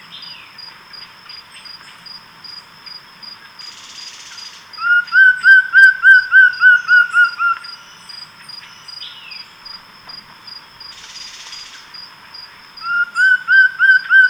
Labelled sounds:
Plumbeous Antvireo (Dysithamnus plumbeus)
- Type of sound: song